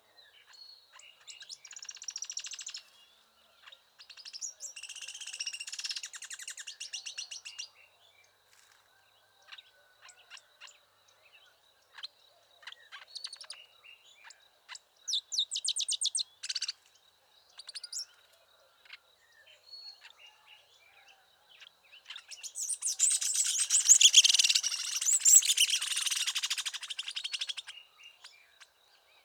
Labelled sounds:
White-throated Towhee (Melozone albicollis)
- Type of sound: call
- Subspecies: albicollis
- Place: San Augustin Etla, camino al bosque, Mexico
- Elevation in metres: 1900
- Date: 2022-07-01 07:34